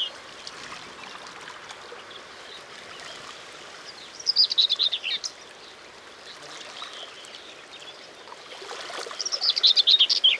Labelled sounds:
Common Whitethroat (Curruca communis)
- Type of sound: song